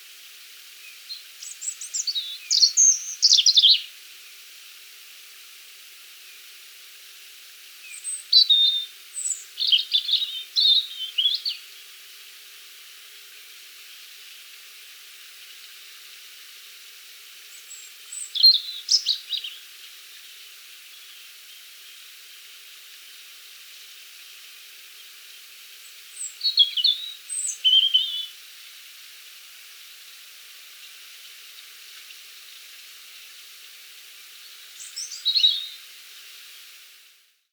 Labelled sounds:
European Robin (Erithacus rubecula)
- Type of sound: song